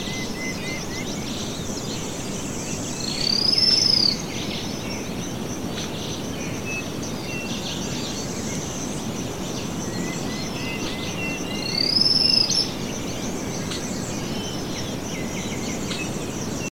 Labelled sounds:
Plain Inezia (Inezia inornata)
- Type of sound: song